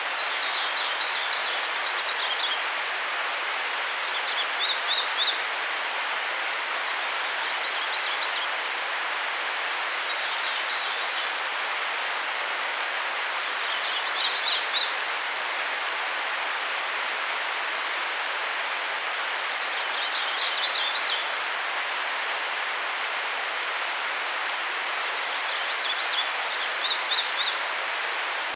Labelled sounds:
Painted Whitestart (Myioborus pictus)
- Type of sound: song